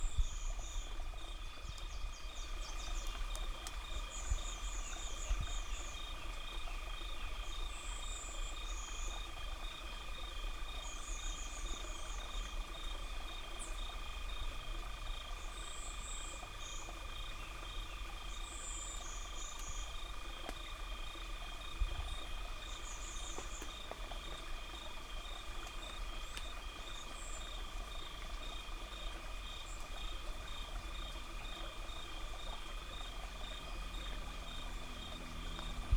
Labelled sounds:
Spillmann's Tapaculo (Scytalopus spillmanni)
- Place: Villamaría, Caldas, Colombia
- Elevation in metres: 2500
- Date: 2020-11-26 06:51